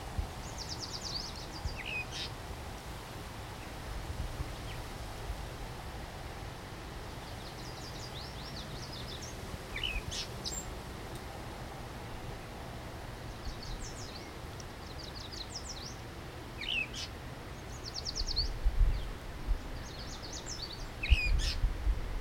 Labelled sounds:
Grey Catbird (Dumetella carolinensis)
- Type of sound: call
- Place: Bernards, Somerset County, New Jersey, United States
- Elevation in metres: 70
- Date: 2019-06-04 13:00